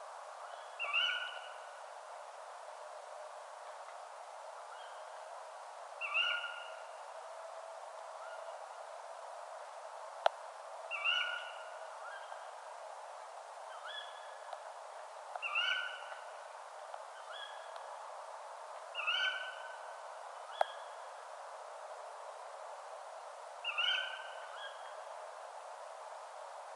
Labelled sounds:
Tawny Owl (Strix aluco)
- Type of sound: call